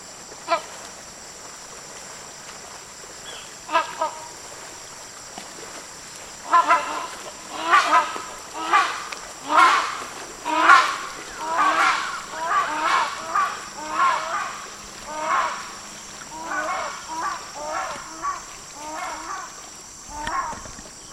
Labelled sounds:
Rhinoceros Hornbill (Buceros rhinoceros)
- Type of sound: call, flight call
- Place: Lower Kinabatangan River, Sabah, Borneo, Malaysia
- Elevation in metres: 10
- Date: 2015-08-15 18:30